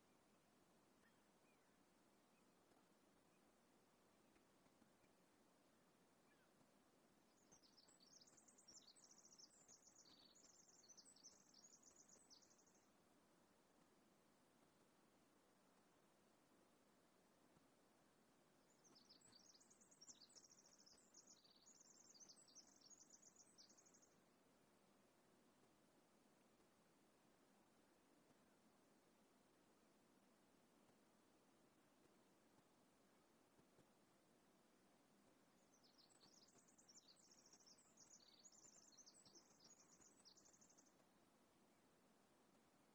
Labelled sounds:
Pacific Wren (Troglodytes pacificus)
- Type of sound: song